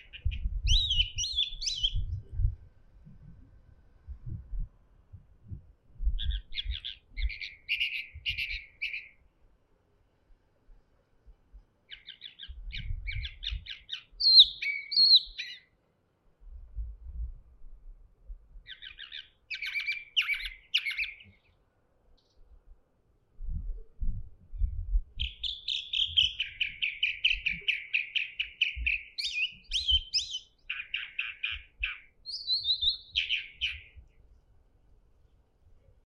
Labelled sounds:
Patagonian Mockingbird (Mimus patagonicus)